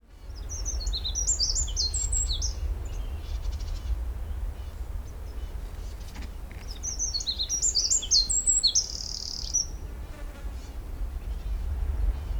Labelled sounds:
Eurasian Wren (Troglodytes troglodytes)
- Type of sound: song
- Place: Greater Bilbao (near Getxo), Bizkaia, Euskadi, Spain
- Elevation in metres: 70
- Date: 2018-07-17 11:30
- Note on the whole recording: Perching on a branch. 15 m away. Sound Devices MixPre-3, AKG SE300B+CK98